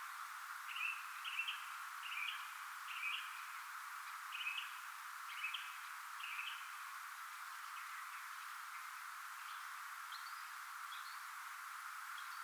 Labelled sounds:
Song Thrush (Turdus philomelos)
- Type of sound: song